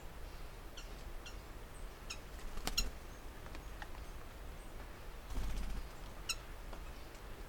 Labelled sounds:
Grass-green Tanager (Chlorornis riefferii)
- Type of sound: call
- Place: San Juanito, Meta, Colombia
- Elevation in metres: 2300
- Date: 2019-07-15 12:05